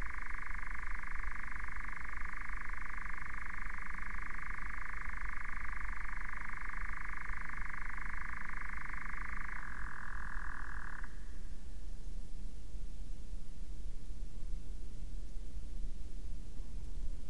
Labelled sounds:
European Nightjar (Caprimulgus europaeus)
- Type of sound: song